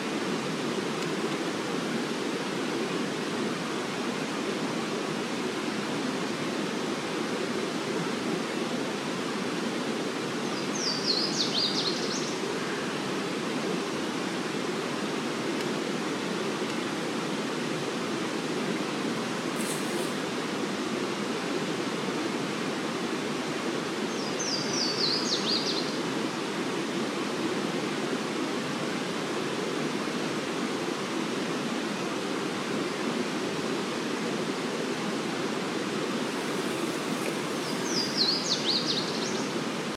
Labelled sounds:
Louisiana Waterthrush (Parkesia motacilla)
- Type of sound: song